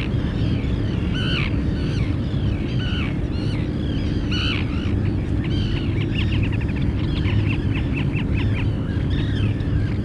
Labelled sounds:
Semipalmated Plover (Charadrius semipalmatus)
- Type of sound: call